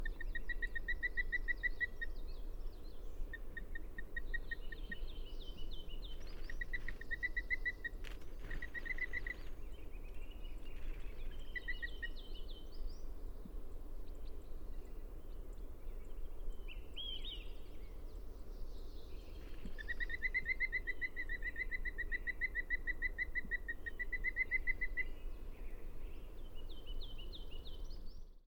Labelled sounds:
Olive-sided Flycatcher (Contopus cooperi)
- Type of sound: call
- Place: Pacific Creek, Grand Teton NP, Wyoming, United States
- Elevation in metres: 2077
- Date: 2007-06-27 09:12
- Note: Calls from one individual and song from another